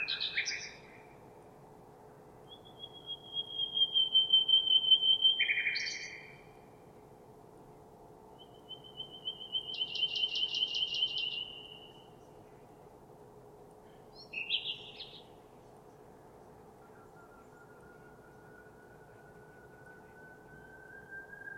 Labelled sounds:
Common Nightingale (Luscinia megarhynchos)
- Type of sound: song